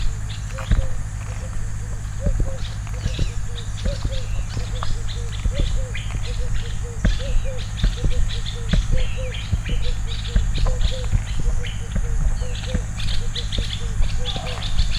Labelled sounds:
Red-eyed Dove (Streptopelia semitorquata)
- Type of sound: song
- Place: Le Copalier, Forêt Classée Comoe-Leraba, Cascades, Burkina Faso
- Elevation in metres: 240
- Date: 2011-03-20 18:00